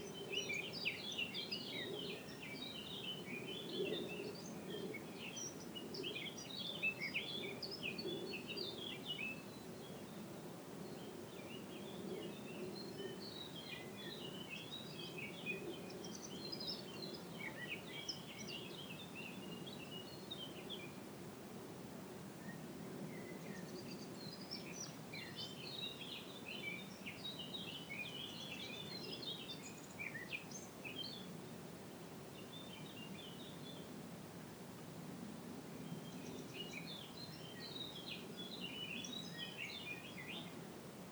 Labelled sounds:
Eurasian Blackcap (Sylvia atricapilla)
- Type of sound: song